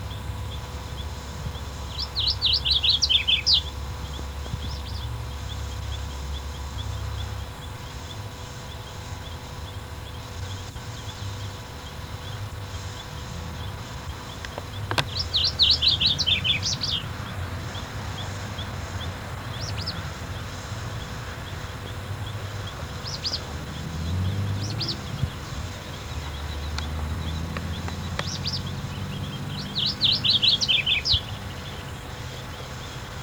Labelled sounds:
Southern Yellowthroat (Geothlypis velata)
- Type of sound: song